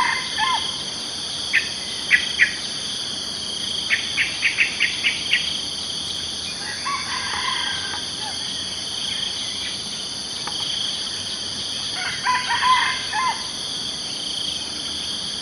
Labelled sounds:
Red Junglefowl (Gallus gallus)
- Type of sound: call